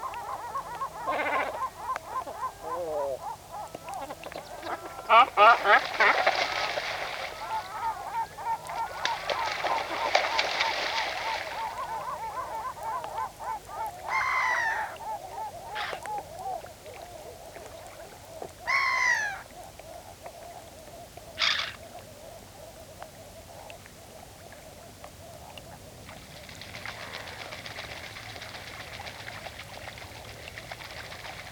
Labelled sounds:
Great Cormorant (Phalacrocorax carbo)
- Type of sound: call
- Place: Arles, Bouches-du-Rhône, Provence-Alpes-Côte d'Azur, France
- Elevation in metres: 0
- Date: 2021-02-08 16:30
- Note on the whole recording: near a colony